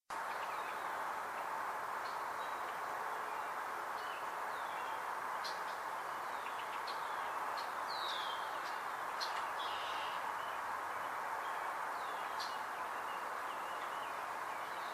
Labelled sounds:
Red-winged Blackbird (Agelaius phoeniceus)
- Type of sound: call, song
- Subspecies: phoeniceus
- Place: Yard, Croton, New York, United States
- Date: 2012-05-07 16:00
- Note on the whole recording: A noisy group of birds singing and calling by my window